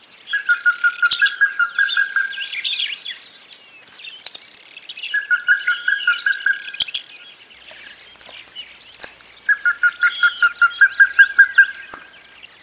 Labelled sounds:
Plumbeous Ibis (Theristicus caerulescens)
- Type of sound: song
- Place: Parque Estadual do Esphinillo Barra do Quaraí, Brazil
- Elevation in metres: 70
- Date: 2021-11-03 6:10